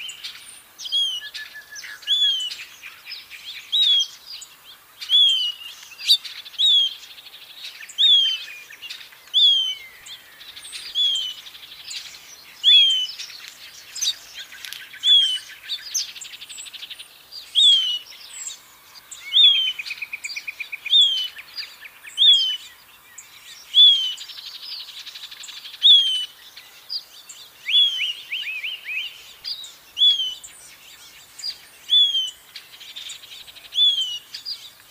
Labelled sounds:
Say's Phoebe (Sayornis saya)